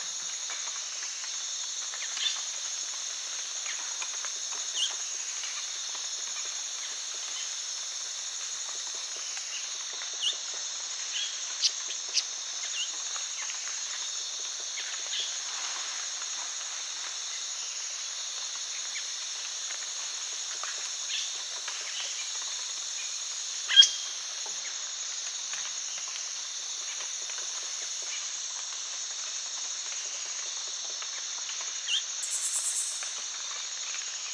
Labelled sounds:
Streaked Bulbul (Ixos malaccensis)
- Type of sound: call